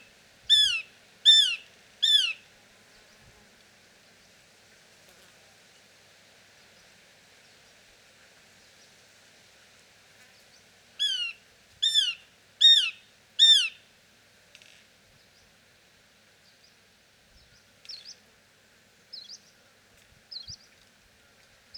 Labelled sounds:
Shikra (Accipiter badius)
- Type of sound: call